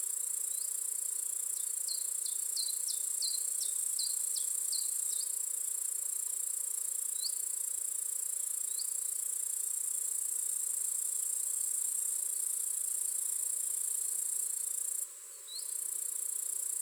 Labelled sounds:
Common Chiffchaff (Phylloscopus collybita)